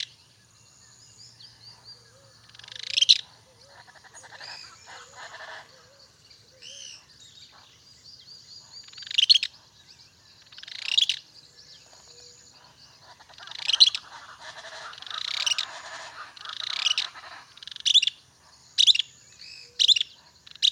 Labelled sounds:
Tawny-crowned Pygmy Tyrant (Euscarthmus meloryphus)
- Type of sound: song